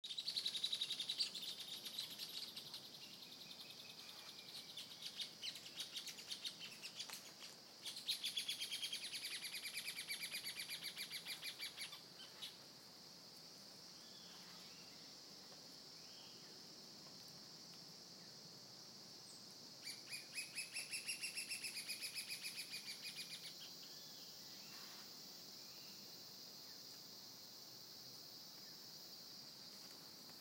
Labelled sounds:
Planalto Woodcreeper (Dendrocolaptes platyrostris)
- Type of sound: alarm call, flight call
- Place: Juquitiba, Juquitiba, São Paulo, Brazil
- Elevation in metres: 750
- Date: 2018-04-29 06:00